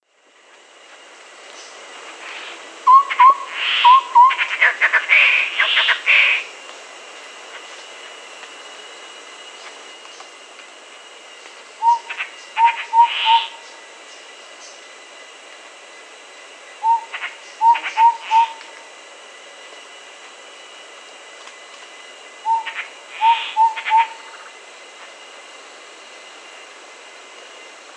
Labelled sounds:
Fluffy-backed Tit-Babbler (Macronus ptilosus)
- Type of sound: call, song
- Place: Trail to Krung Ching Waterfall, Khao Luang National Park, Thailand
- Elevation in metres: 300
- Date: 2014-05-21 11:00